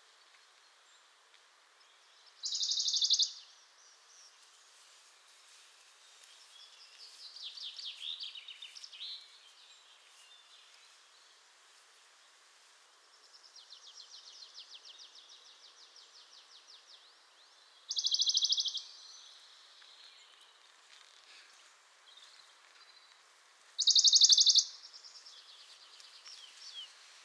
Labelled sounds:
Western Bonelli's Warbler (Phylloscopus bonelli)
- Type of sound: song